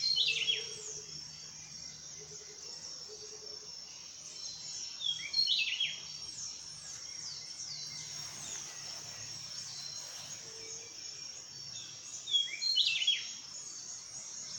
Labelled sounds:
Rufous-breasted Wren (Pheugopedius rutilus)
- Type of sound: song